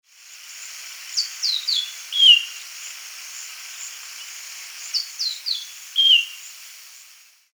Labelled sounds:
Fawn-breasted Wren (Cantorchilus guarayanus)
- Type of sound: song
- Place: Kamba aka, Alto Paraguay, Paraguay
- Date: 2003-01-09